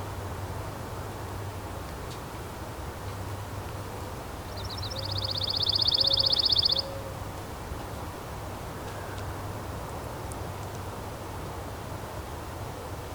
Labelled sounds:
Pine Warbler (Setophaga pinus)
- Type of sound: song